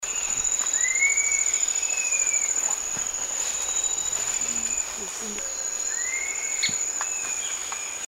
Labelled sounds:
Rufous Mourner (Rhytipterna holerythra)
- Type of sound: song
- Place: Bosque del Rio Tigre Lodge, Osa Peninsula, Costa Rica
- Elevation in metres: 130
- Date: 2014-01-21 10:30